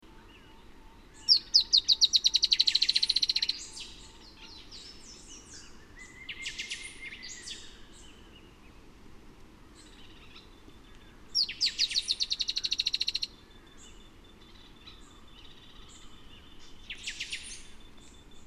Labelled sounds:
Dusky-tailed Antbird (Drymophila malura)
- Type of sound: song
- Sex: male
- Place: Intervales State Park. Carmo road, Brazil
- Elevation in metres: 900
- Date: 2002-08-13 06:44
- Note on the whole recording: in dense bamboo beside road